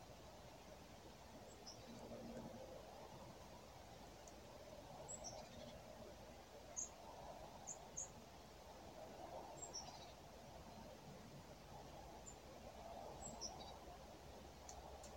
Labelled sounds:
Common Firecrest (Regulus ignicapilla)
- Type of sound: call